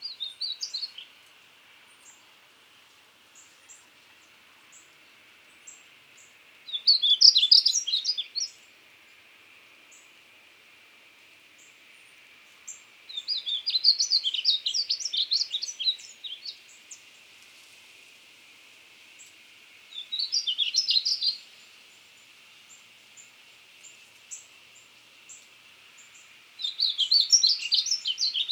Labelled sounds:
Painted Bunting (Passerina ciris)